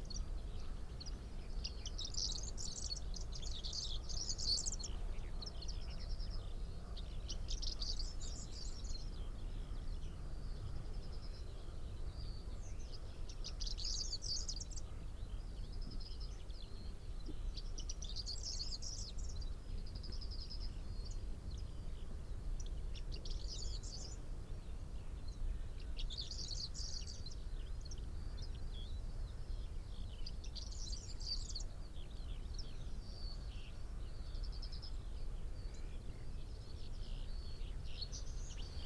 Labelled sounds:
Corn Bunting (Emberiza calandra)
- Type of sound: song